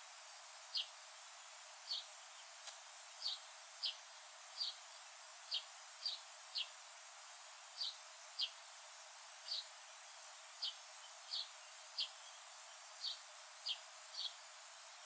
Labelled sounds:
Eurasian Tree Sparrow (Passer montanus)